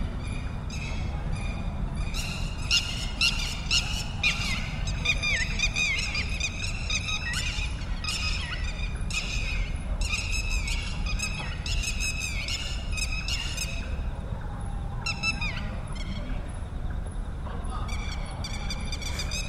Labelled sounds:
Red-wattled Lapwing (Vanellus indicus)
- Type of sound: call